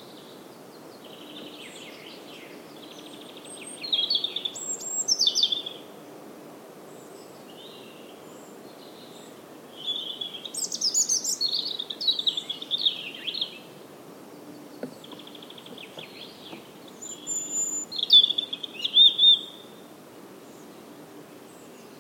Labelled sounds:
European Robin (Erithacus rubecula)
- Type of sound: song